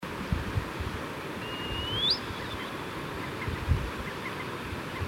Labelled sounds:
Loja Tyrannulet (Zimmerius flavidifrons)
- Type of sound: call
- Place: Loja: 2 km E Cariamanga, Ecuador
- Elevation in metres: 2300
- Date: 1991-04-07